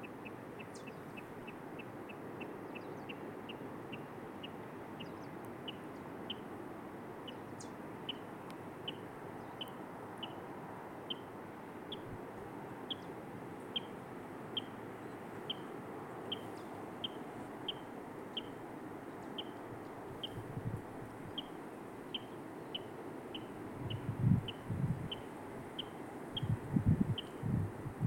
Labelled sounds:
Water Rail (Rallus aquaticus)
- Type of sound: call